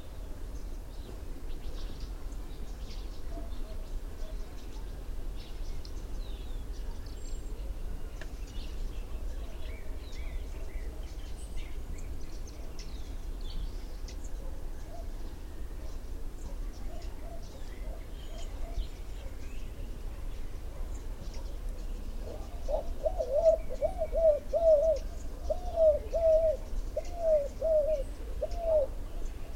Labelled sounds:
White-winged Dove (Zenaida asiatica)
- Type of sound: song